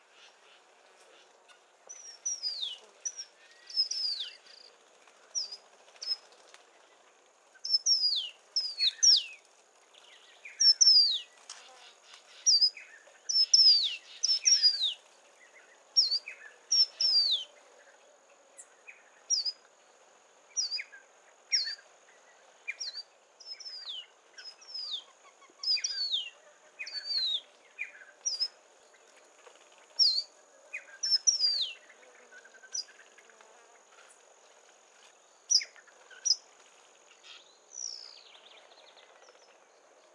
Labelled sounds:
Mountain Wagtail (Motacilla clara)
- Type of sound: song
- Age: adult
- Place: Ndlambe Local Municipality (near Emabaleni), Western District, Eastern Cape, South Africa
- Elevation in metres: 160
- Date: 2021-02-19 11:30
- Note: There were at least 3 wagtails foraging and calling from a puddle in a dried up river in a dreadful prolong drought. Many other birds were drinking and bathing at the puddle too as this was the only water around for miles